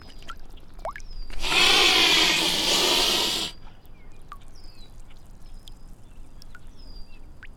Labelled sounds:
Mute Swan (Cygnus olor)
- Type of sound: call, hissing call
- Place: Bartlett Pond, Manomet, Plymouth County, Massachusetts, United States
- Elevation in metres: 10
- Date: 2010-05-08 15:00